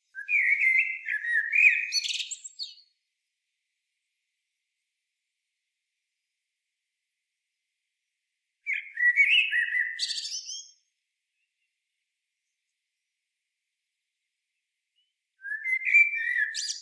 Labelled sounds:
Common Blackbird (Turdus merula)
- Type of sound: song